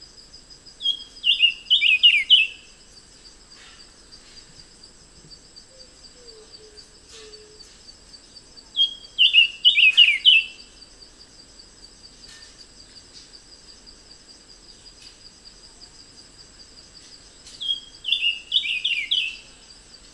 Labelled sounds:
Rose-throated Tanager (Piranga roseogularis)
- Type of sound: song
- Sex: male
- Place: Chemuyil predio el venado Tulum, Quintana Roo, Mexico
- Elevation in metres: 10
- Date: 2019-05-02 17:30